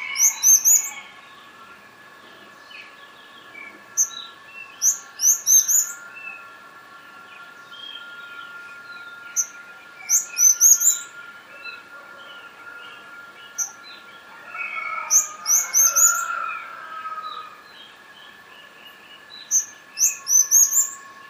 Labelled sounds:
Crowned Slaty Flycatcher (Griseotyrannus aurantioatrocristatus)
- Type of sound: song